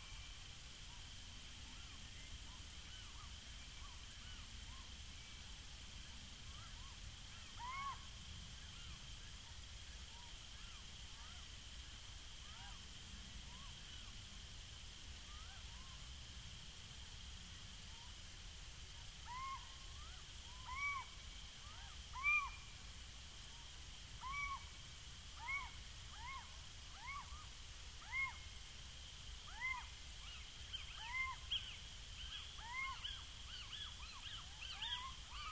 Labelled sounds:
Little Owl (Athene noctua)